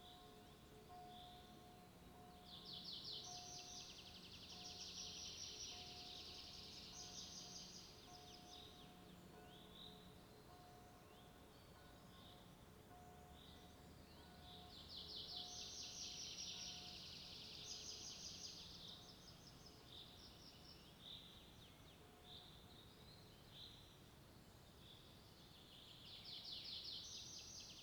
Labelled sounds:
Tree Pipit (Anthus trivialis)
- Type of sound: song